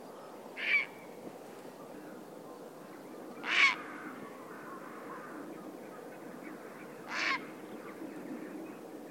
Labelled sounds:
Grey Heron (Ardea cinerea)
- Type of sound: flight call
- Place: Zwevegem, West-Vlaanderen, Vlaanderen, Belgium
- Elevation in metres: 60
- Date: 2017-03-13 13:30